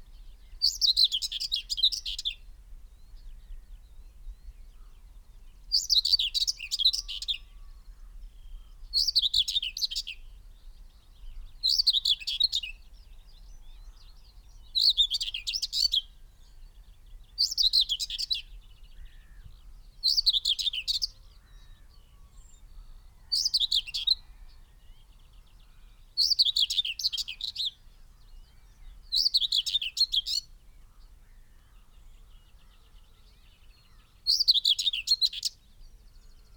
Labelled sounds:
Common Whitethroat (Curruca communis)
- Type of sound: song